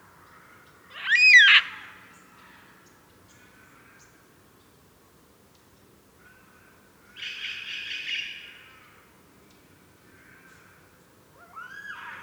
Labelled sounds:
Yellow-tailed Black Cockatoo (Zanda funerea)
- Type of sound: call